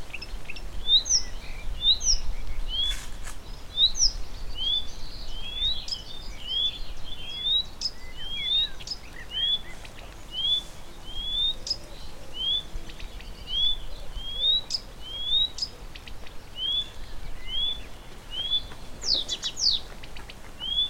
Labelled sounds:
Blyth's Reed Warbler (Acrocephalus dumetorum)
- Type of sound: song